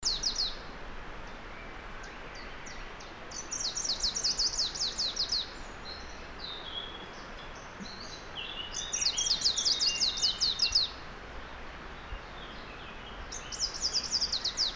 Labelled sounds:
Greenish Warbler (Phylloscopus trochiloides)
- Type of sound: song
- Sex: male
- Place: Olsztyn, Olsztyn, warmińsko-mazurskie, Poland
- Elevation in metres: 110
- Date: 2020-05-24 06:30
- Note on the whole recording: Same bird as XC562084